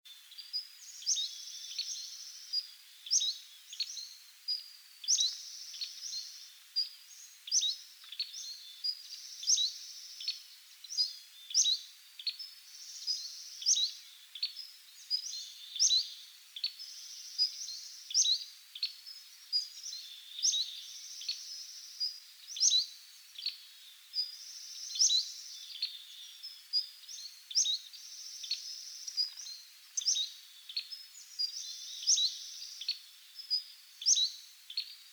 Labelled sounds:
Pacific-slope Flycatcher (Empidonax difficilis)
- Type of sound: dawn song
- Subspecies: cineritius
- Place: La Corona Arriba, Sierra San Pedro Martir, Baja California, Mexico
- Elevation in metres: 2300
- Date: 2001-06-15 05:15
- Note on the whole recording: territory No 1, 2nd recording